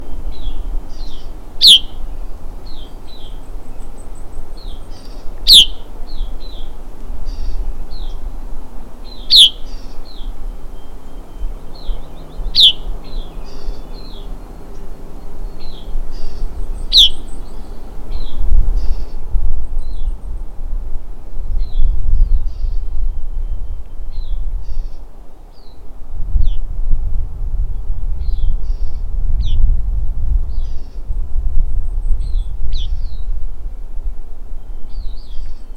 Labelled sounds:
Bicknell's Thrush (Catharus bicknelli)
- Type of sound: call
- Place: Stowe, Lamoille, Vermont, United States
- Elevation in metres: 1200
- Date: 2012-06-15 05:30
- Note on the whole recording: Bird responding with calls to playback (in background on recording) at a mist net during research activities